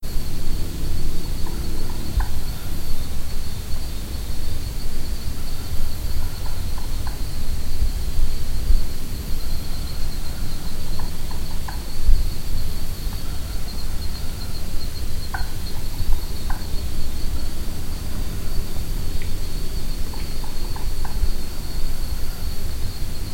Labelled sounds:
Flores Scops Owl (Otus alfredi)
- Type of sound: song
- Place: Poco Ranaka, Flores, Indonesia
- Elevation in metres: 1700
- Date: 2016-10-22 21:00
- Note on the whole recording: Quieter Calls given by one of a presumed pair